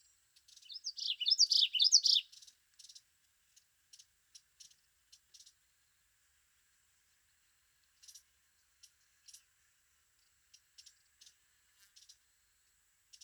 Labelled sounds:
Common Yellowthroat (Geothlypis trichas)
- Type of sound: song